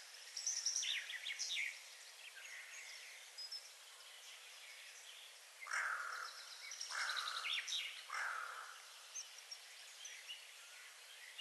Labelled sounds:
Greater Spotted Eagle (Clanga clanga)
- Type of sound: call